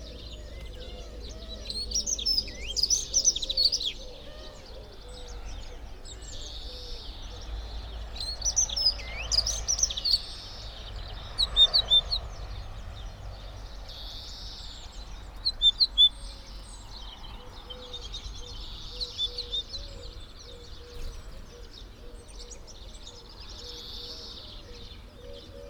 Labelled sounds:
Dunnock (Prunella modularis)
- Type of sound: song